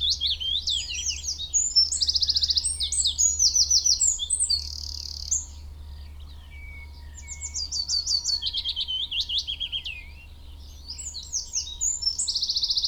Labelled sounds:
Willow Warbler (Phylloscopus trochilus)
- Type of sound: song